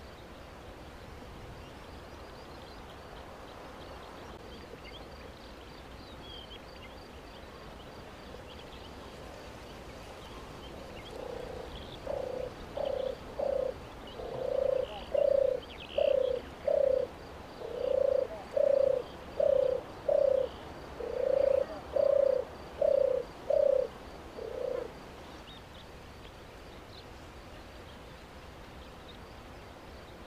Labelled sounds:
European Turtle Dove (Streptopelia turtur)
- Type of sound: song